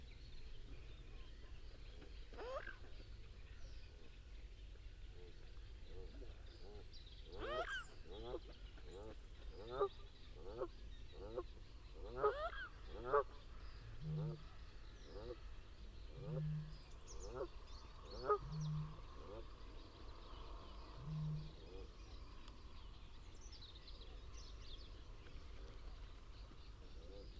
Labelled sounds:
Mute Swan (Cygnus olor)
- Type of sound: call
- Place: Mendip District, (near Westhay), Somerset, England, United Kingdom
- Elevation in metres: 0
- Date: 2010-04-29 05:02